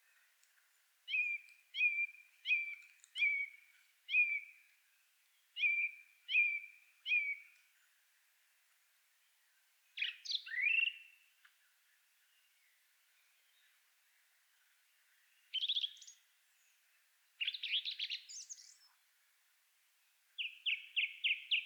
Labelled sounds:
Song Thrush (Turdus philomelos)
- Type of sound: song
- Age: adult
- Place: Stolowe Mts. NP, Gmina Radków (near Radków), Powiat kłodzki, Województwo dolnośląskie, Poland
- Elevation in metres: 650
- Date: 2020-03-28 16:00